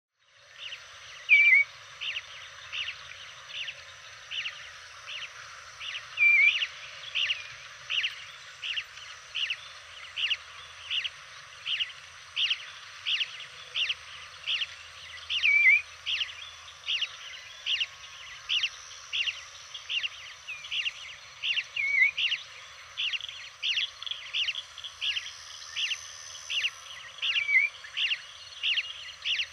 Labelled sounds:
Eastern Bluebird (Sialia sialis)
- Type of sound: call
- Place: Three Lakes WMA, Kenansville, Osceola, Florida, United States
- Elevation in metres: 20
- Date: 2013-07-26 08:52